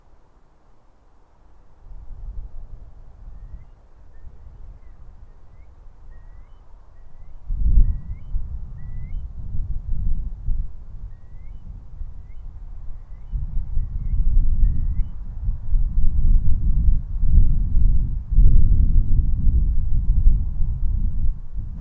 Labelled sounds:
Eurasian Curlew (Numenius arquata)
- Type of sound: alarm call
- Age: adult
- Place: Great Britain, Dorset, England, United Kingdom
- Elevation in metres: 20
- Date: 2023-05-28 14:30
- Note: Some noise reduction, Curlew in flight escorting Red Kite out of its territory